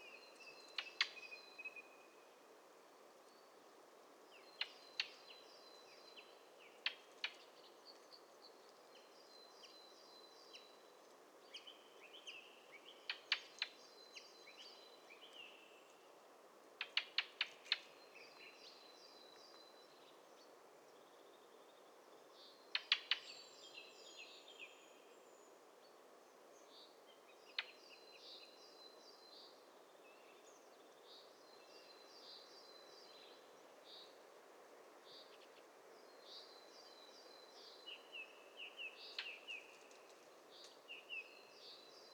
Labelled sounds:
Ring Ouzel (Turdus torquatus)
- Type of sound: alarm call